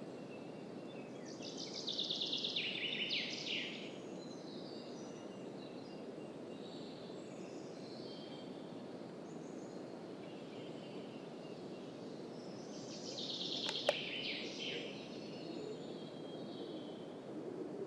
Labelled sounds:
Stock Dove (Columba oenas)
- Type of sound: song